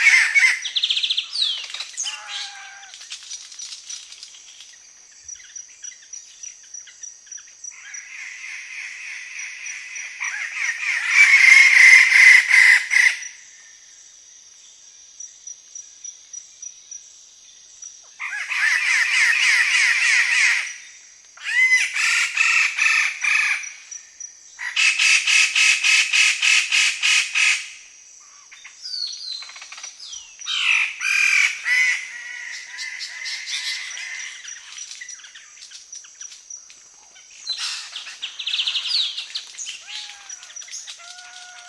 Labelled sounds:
Standardwing (Semioptera wallacii)